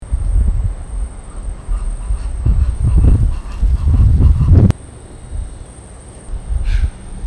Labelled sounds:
Purple Heron (Ardea purpurea)
- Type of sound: flight call
- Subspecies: manilensis
- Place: Nusa Dua lagoon, Badung, Bali, Indonesia
- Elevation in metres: 10
- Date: 2013-10-08 17:30
- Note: interval shortened. Flying above a pond just before night, coming from mangrove